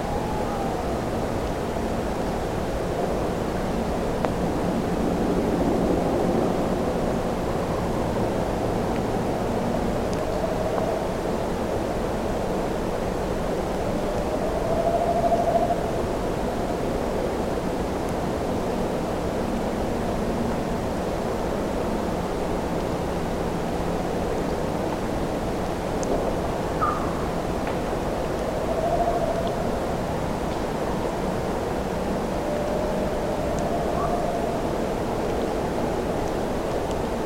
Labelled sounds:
Tawny Owl (Strix aluco)
- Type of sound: song